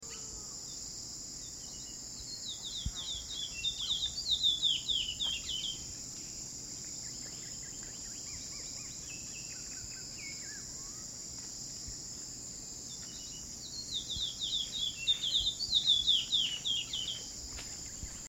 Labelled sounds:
Chestnut-bellied Seed Finch (Sporophila angolensis)
- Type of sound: song
- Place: San Lorenzo (pipeline track), Loreto, Peru
- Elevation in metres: 150
- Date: 2013-06-10